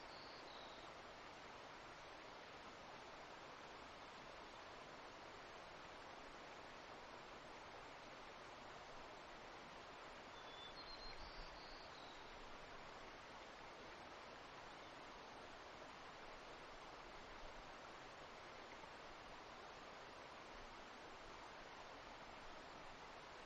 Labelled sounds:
White-crowned Sparrow (Zonotrichia leucophrys)
- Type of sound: song
- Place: Nutuvukti Lake South, Alaska, United States
- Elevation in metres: 218
- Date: 2014-06-28
- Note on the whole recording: Located on a hillside above the western shoreline of Nutuvukti Lake. Site location was about 105 meters west from the local shoreline. Viereck Class I.A.2.e Open White Spruce Forest